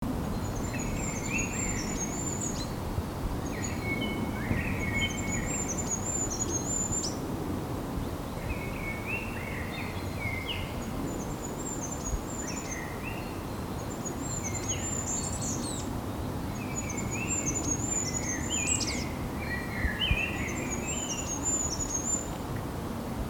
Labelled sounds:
Goldcrest (Regulus regulus)
- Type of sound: song
- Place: Tolsa, Kirkkonummi, Uusimaa, Finland
- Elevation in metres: 20
- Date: 2016-03-28 17:38